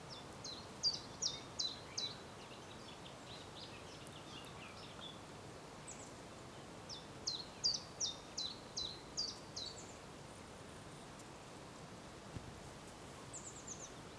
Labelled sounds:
Common Chiffchaff (Phylloscopus collybita)
- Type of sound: song
- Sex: male
- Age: adult
- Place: Bratislava, Bratislava IV, Bratislava Region, Slovakia
- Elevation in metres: 140
- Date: 2024-04-04 09:00
- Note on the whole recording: the alluvial forest along a small stream, near the colony of herons, clear sky, no wind, high passed